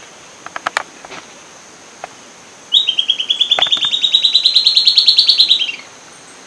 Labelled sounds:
Silvered Antbird (Sclateria naevia)
- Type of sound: song
- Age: adult
- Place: Pousada Rio Trombetas, Brazil
- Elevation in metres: 80
- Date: 2020-08-19 07:30
- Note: casual observation